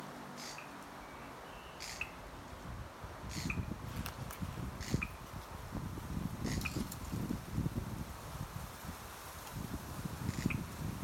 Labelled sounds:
Eurasian Magpie (Pica pica)
- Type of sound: call
- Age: adult
- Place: Arrondissement de Mons (near Mons), Hainaut, Région Wallonne, Belgium
- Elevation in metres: 50
- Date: 2022-05-03 17:30
- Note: First time I heard this call. Recoded with iPhone 7